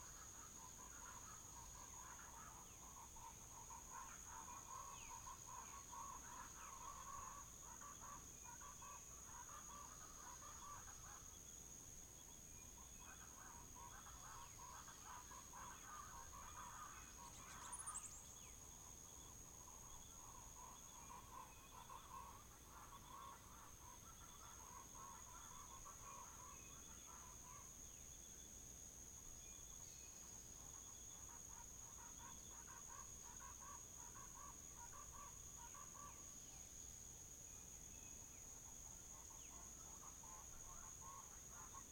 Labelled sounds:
Chestnut-winged Chachalaca (Ortalis garrula)
- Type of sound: song